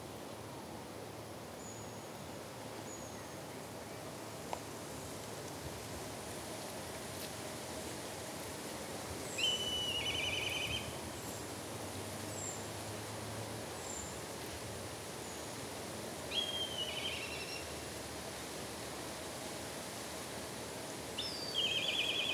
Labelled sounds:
Black Kite (Milvus migrans)
- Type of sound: call